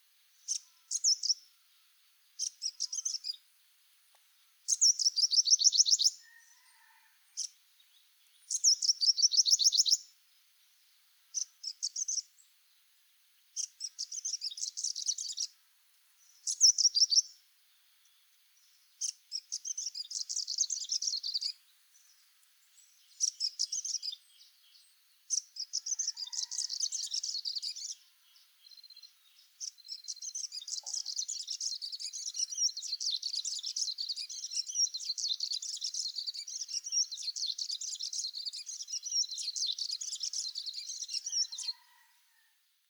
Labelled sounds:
Grey-breasted Prinia (Prinia hodgsonii)
- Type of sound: song